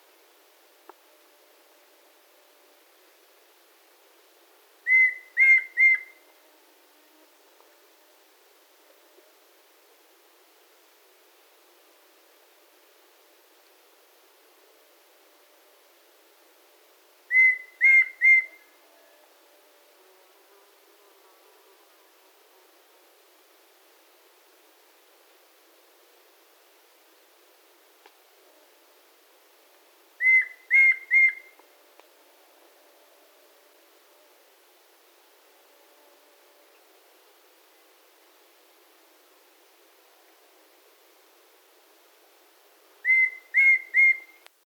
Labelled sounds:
White-bellied Antpitta (Grallaria hypoleuca)
- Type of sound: song